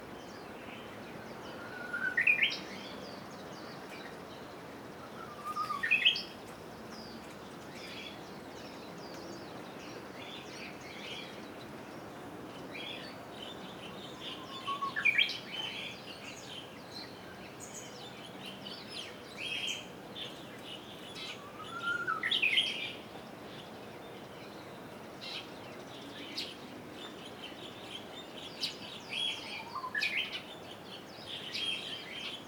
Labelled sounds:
Manchurian Bush Warbler (Horornis canturians)
- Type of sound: song
- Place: Taiwan (near New Taipei), New Taipei City, Taiwan
- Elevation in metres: 20
- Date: 2020-03-22 06:36
- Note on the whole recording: Typical song given by a clearly brownish individual while foraging on the canopy of a 3-4m height tree